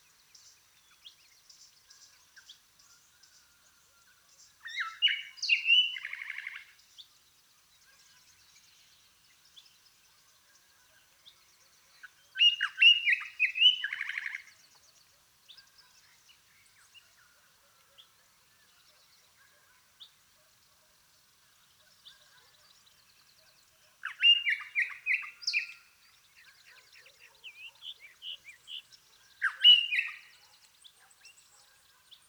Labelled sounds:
Blue Mockingbird (Melanotis caerulescens)
- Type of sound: song